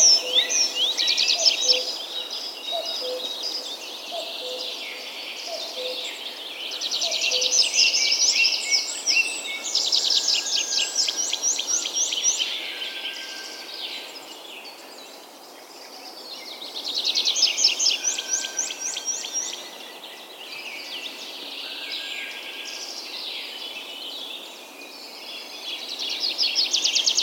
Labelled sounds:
Tree Pipit (Anthus trivialis)
- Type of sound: song